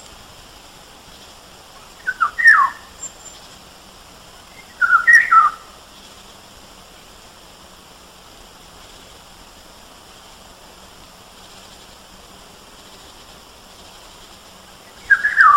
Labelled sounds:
Eurasian Golden Oriole (Oriolus oriolus)
- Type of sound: song